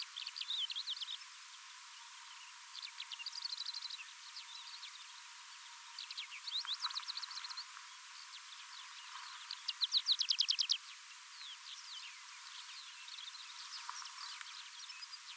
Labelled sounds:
Greater Short-toed Lark (Calandrella brachydactyla)
- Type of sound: song